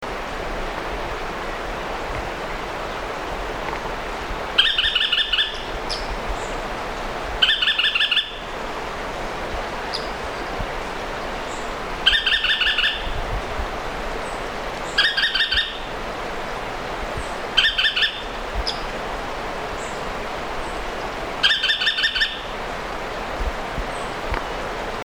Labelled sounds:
White-eyed Foliage-gleaner (Automolus leucophthalmus)
- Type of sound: song
- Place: São Francisco Xavier, São José dos Campos, São Paulo state, Brazil
- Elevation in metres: 1300
- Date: 2011-06-19 07:30